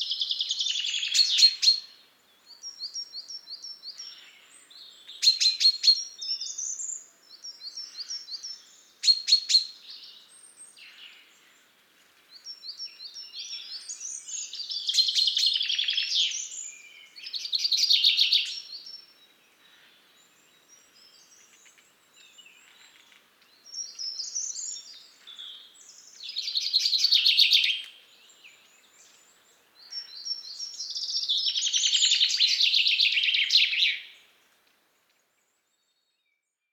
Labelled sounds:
Common Chaffinch (Fringilla coelebs)
- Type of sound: song